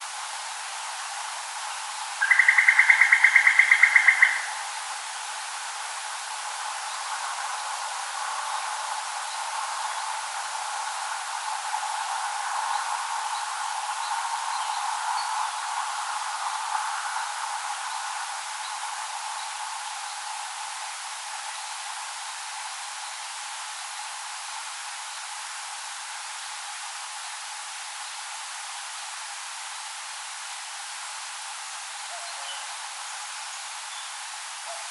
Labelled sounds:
Common Cuckoo (Cuculus canorus)
- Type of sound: song
- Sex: female
- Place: East of awo-Senioren Haunstetten - near Augsburg, Germany
- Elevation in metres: 500
- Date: 2015-06-13 07:00
- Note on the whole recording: "[Triller]-song of female" -- in mixed forest -- sound was trapped